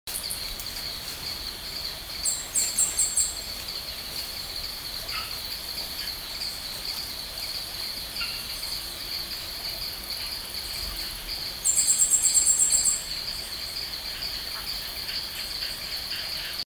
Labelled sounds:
Forest Fody (Foudia omissa)
- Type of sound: call
- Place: Vohiparara Section, Ranomafana National Park, Madagascar
- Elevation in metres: 1100
- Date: 2021-01-13 16:30
- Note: Fast, tetraka-like call